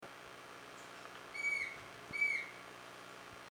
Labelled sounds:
Yellow-browed Woodpecker (Piculus aurulentus)
- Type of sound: call
- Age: adult
- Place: São José dos Campos, São Paulo, Brazil
- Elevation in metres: 1400
- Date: 2020-05-30 07:00